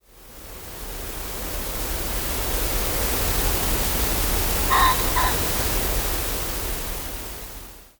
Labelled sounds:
Common Pheasant (Phasianus colchicus)
- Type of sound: call
- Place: Niton, Isle of Wight, England, United Kingdom
- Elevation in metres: 90
- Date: 2021-04-01 03:42
- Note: Nocturnal. Amp. Fade